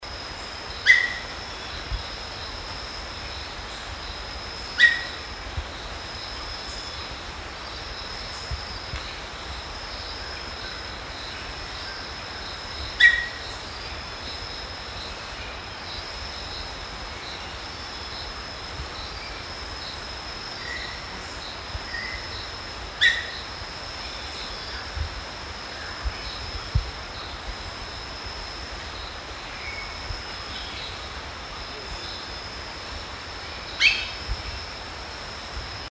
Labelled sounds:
Makira Honeyeater (Meliarchus sclateri)
- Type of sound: call
- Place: Baranaigasi Ridge, Makira, Solomon Islands
- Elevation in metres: 900
- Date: 2006-12-03 06:25
- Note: Not seen. Tape ref. A 396-399